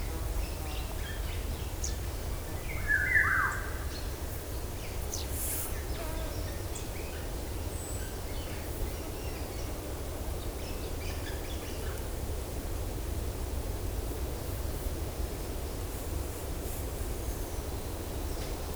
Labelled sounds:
Eurasian Golden Oriole (Oriolus oriolus)
- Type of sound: song